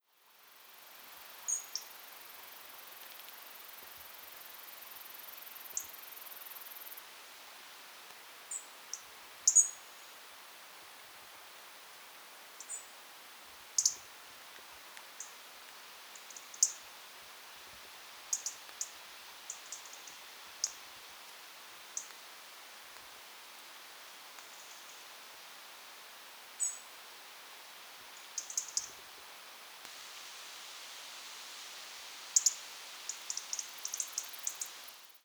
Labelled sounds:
European Robin (Erithacus rubecula)
- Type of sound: call
- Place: Aimla, Põhja-Sakala Rural Municipality, Viljandi maakond, Estonia
- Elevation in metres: 60
- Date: 2019-08-17 04:30
- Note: Various calls from birds waking up in early morning